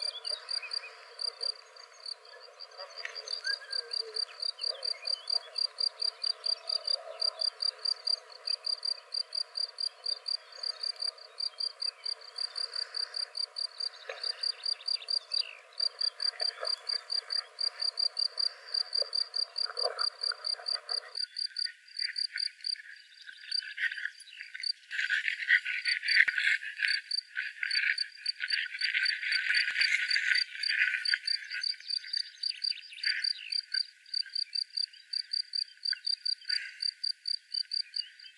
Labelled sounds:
Field Cricket (Gryllus campestris)
- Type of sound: song